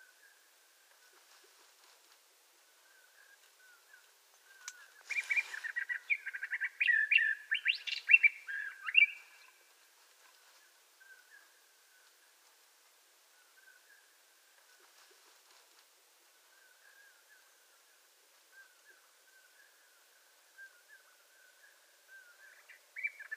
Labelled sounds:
Curve-billed Thrasher (Toxostoma curvirostre)
- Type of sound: dawn song